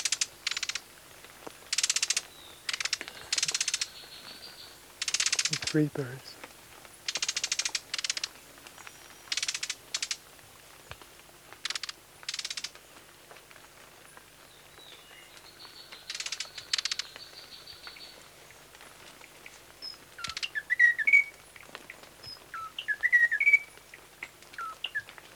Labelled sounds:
Munchique Wood Wren (Henicorhina negreti)